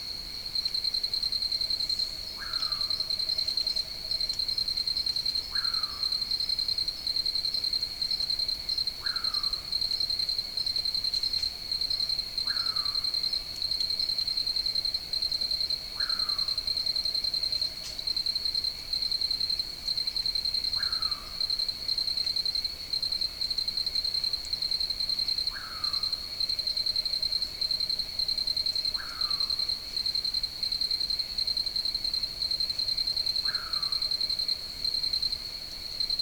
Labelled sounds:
Ocellated Poorwill (Nyctiphrynus ocellatus)
- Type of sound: song